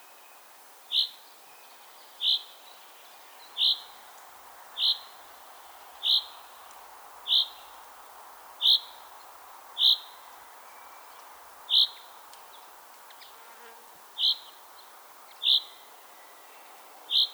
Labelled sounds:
Common Chaffinch (Fringilla coelebs)